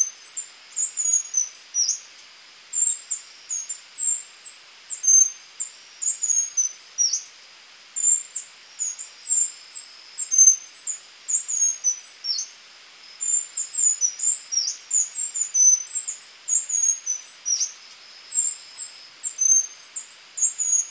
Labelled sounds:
Sooty-faced Finch (Arremon crassirostris)
- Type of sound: song